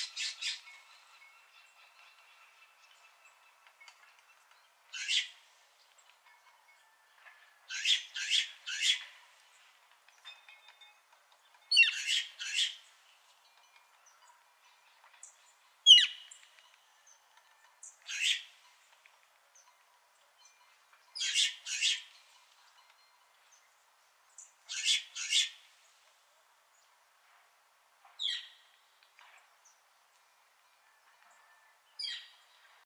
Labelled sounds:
Gilded Flicker (Colaptes chrysoides)
- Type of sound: call